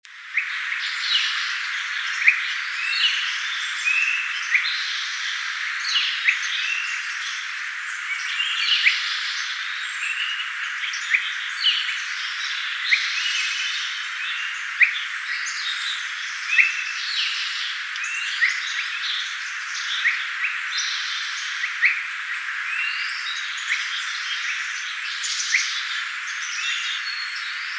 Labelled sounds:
Swainson's Thrush (Catharus ustulatus)
- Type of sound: call, flight call
- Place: Smith Bybee Wetlands, North Portland, Multnomah County, Oregon, United States
- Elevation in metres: 0
- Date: 2020-07-22 12:08